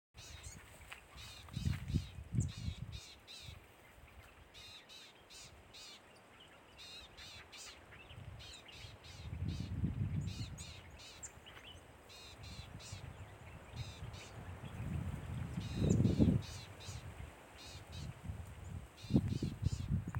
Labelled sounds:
Eastern Violet-backed Sunbird (Anthreptes orientalis)
- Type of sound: call
- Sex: female
- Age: adult
- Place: kwakilusu, oloitoktok, Kenya
- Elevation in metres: 1400
- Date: 2020-07-19 11:07
- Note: bird in dry vachellia woodlands